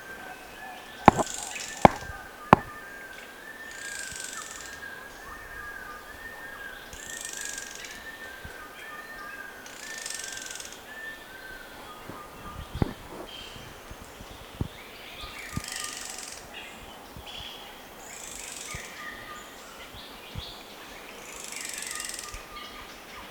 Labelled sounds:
Swynnerton's Robin (Swynnertonia swynnertoni)
- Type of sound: alarm call